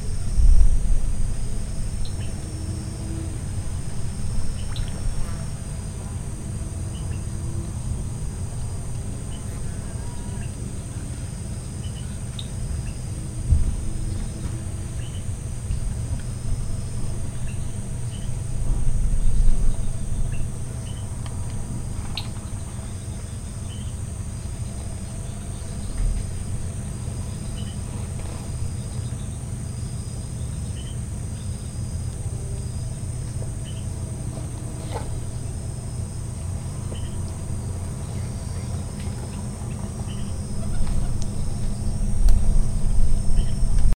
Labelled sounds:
Wattled Jacana (Jacana jacana)
- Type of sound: song